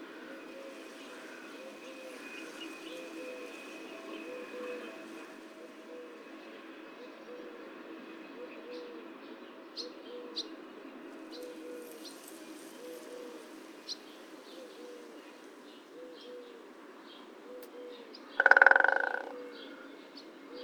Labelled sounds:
Syrian Woodpecker (Dendrocopos syriacus)